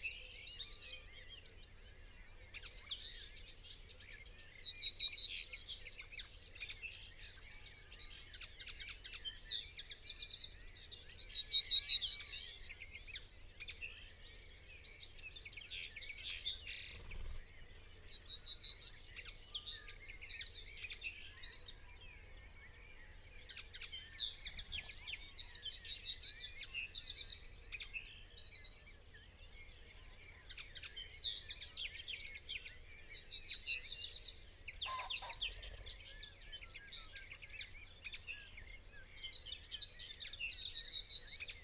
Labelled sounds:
Yellowhammer (Emberiza citrinella)
- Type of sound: song